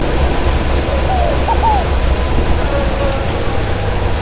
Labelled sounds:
Scaled Dove (Columbina squammata)
- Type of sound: song
- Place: Panga Research Station, Minas Gerais, Brazil
- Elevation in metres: 700
- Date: 2011-05-17 11:00